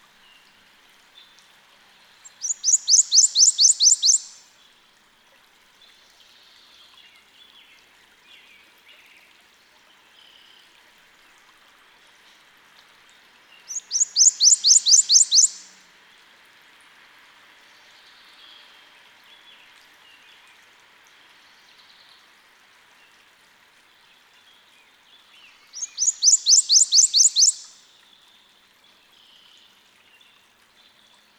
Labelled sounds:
Prothonotary Warbler (Protonotaria citrea)